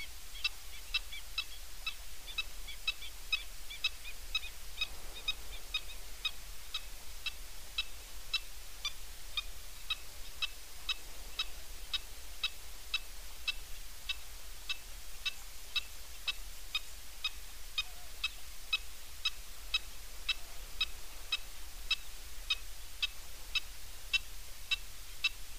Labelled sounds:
Black-winged Stilt (Himantopus himantopus)
- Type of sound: call